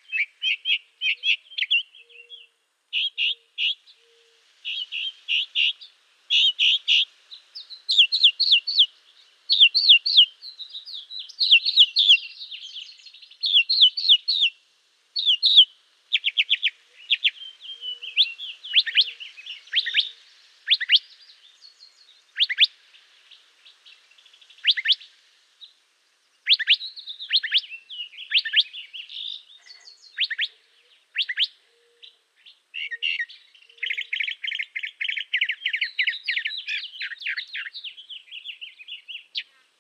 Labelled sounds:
Northern Mockingbird (Mimus polyglottos)
- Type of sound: song